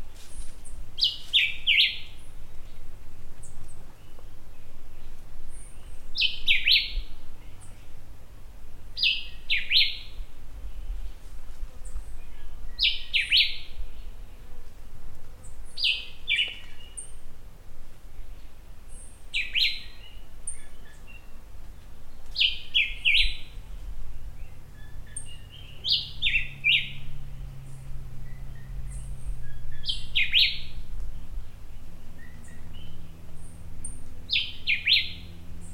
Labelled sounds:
Black-whiskered Vireo (Vireo altiloquus)
- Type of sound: song